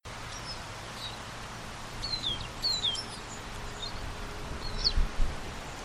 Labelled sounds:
Eurasian Siskin (Spinus spinus)
- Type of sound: flight call
- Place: Pléhédel, Côtes-d'Armor, Bretagne, France
- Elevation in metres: 90
- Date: 2020-11-05 10:30